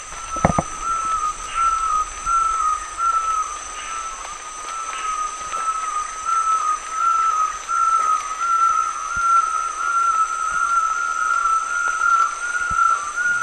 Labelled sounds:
Olive Long-tailed Cuckoo (Cercococcyx olivinus)
- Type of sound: song
- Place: Ankasa Game Reserve, Ghana
- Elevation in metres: 80
- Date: 2013-09-14 17:00
- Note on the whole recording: Birds start off with long calls, then do 3-note calls from around 34 seconds into recording